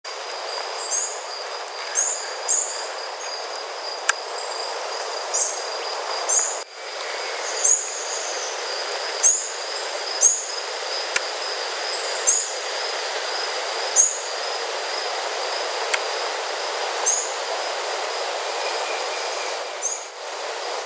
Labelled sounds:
Flame-crested Tanager (Loriotus cristatus)
- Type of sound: call
- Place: RPPN Serra Bonita, Camacan, Bahia., Brazil
- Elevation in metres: 850
- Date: 2015-07-29 10:27